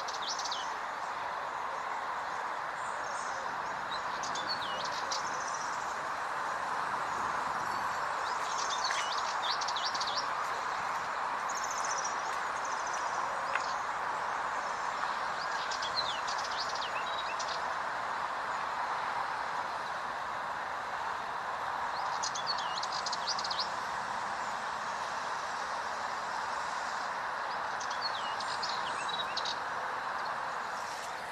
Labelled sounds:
Sardinian Warbler (Curruca melanocephala)
- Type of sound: song